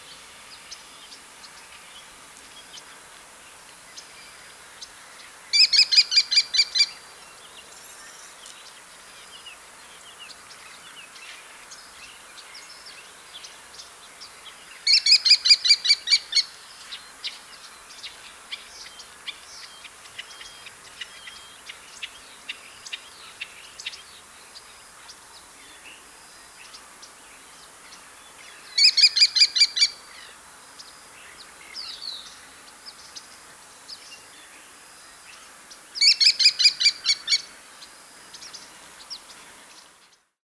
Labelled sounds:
American Kestrel (Falco sparverius)
- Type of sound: call